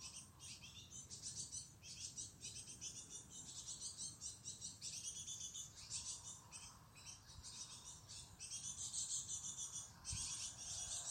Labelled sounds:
Great Tit (Parus major)
- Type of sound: begging call